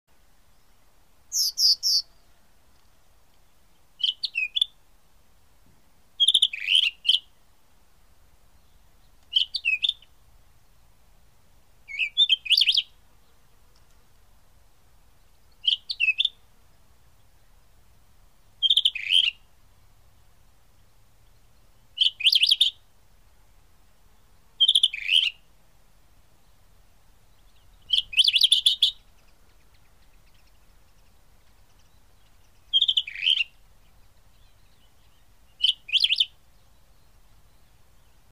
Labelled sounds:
Rufous-tailed Scrub Robin (Cercotrichas galactotes)
- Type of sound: call, song
- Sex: male
- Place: bollullos par del condado, huelva, andalucía, Spain
- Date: 2016-06-25
- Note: Parte 2 de 4. Sesión de canto del macho primero grabado en la zona. Posado en un naranjo entre viñas. Grabado en una zona de secano donde se mezclan viñedos y olivares